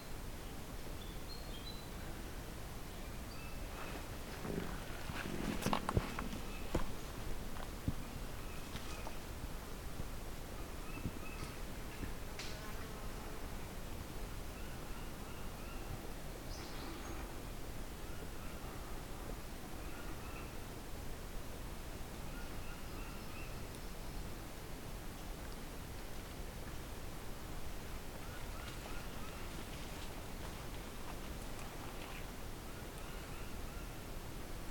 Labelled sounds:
Spangled Honeyeater (Melipotes ater)
- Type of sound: song